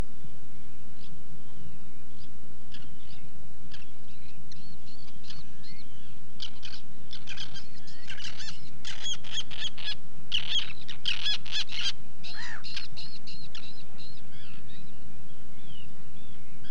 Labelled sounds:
Roseate Tern (Sterna dougallii)
- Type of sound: flight call
- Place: Carne, Wexford, County Wexford, Ireland
- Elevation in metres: 0
- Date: 2022-07-10 07:00